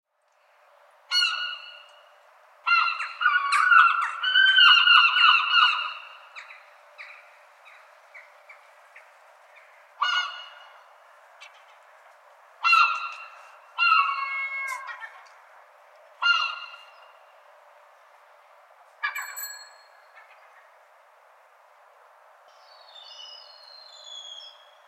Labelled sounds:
European Herring Gull (Larus argentatus)
- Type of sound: call, song
- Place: Zuidoost Singelsgracht e.o., Den Haag, ZH, Netherlands
- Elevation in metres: 0
- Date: 2014-02-01 07:55
- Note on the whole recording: Various calls by birds in the air and on the ground. Long-calls at the beginning and at 0:47. Also juvenile (2cy) calls, e.g. at 0:22